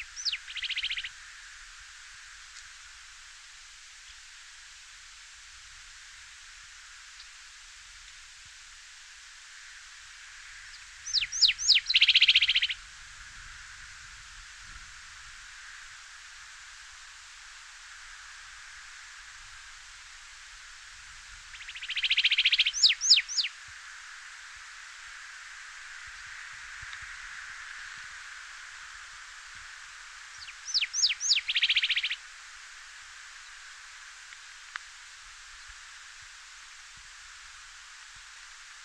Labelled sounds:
Canyon Towhee (Melozone fusca)
- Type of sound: song